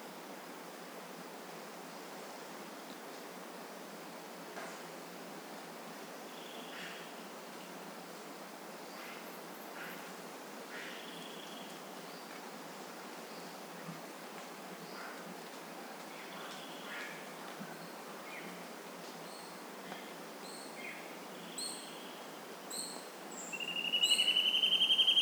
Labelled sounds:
Spot-backed Antshrike (Hypoedaleus guttatus)
- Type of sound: song